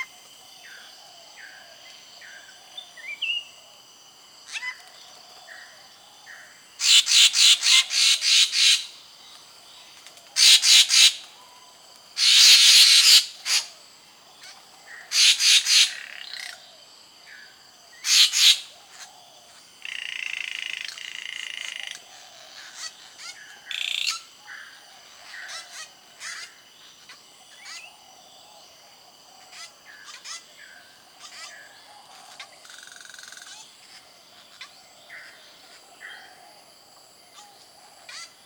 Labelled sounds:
Racket-tailed Treepie (Crypsirina temia)
- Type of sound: call